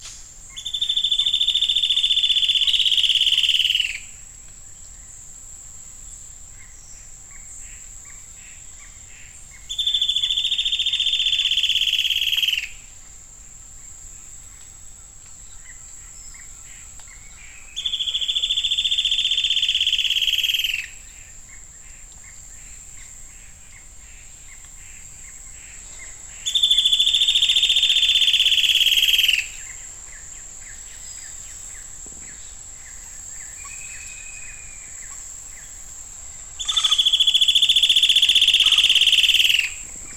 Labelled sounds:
White-browed Antbird (Myrmoborus leucophrys)
- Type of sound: song
- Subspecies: angustirostris
- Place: Lower Rio Caura area, Bolivar 50 -, Venezuela
- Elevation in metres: 100
- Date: 1993-10-30